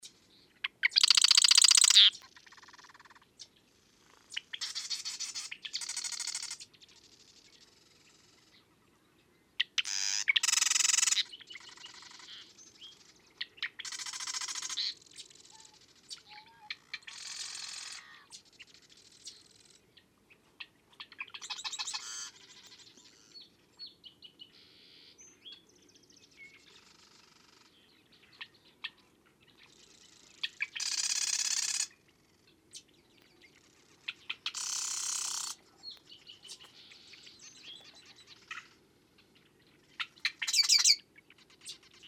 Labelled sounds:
Marsh Wren (Cistothorus palustris)
- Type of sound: song
- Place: Dyson Lane, Sierra Valley, California, United States
- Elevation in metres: 1500
- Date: 2000-06-11 07:28
- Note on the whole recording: two birds (different individuals from XC377868), sometimes perched high on reed stems, sometimes moving about low down